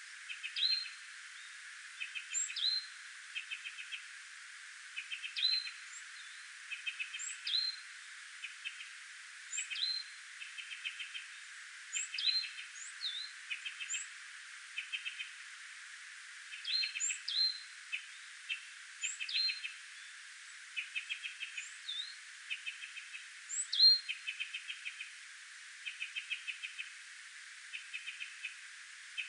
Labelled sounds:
Coal Tit (Periparus ater)
- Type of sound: call